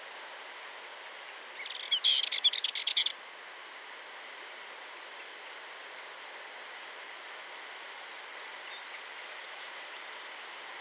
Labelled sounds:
Dartford Warbler (Curruca undata)
- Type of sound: song